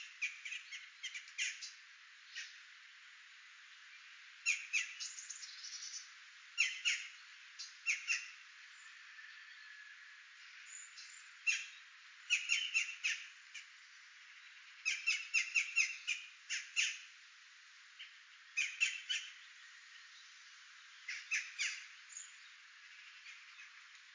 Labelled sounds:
Western Jackdaw (Coloeus monedula)